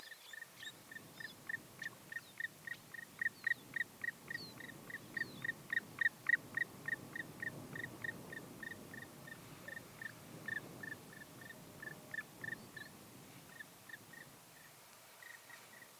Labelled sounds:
Black Woodpecker (Dryocopus martius)
- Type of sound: flight call
- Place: Stolowe Mts. National Park, Powiat kłodzki, Dolnośląskie, Poland
- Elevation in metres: 750
- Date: 2022-10-20 10:00